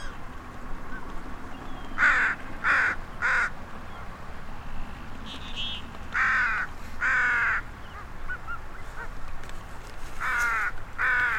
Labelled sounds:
American Crow (Corvus brachyrhynchos)
- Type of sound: call